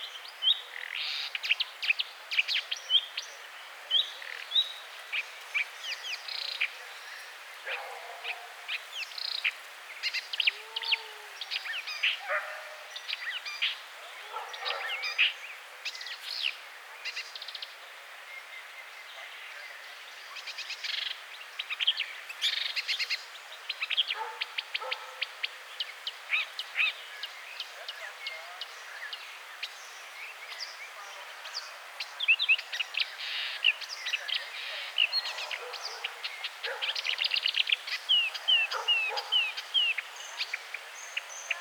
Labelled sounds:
Marsh Warbler (Acrocephalus palustris)
- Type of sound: song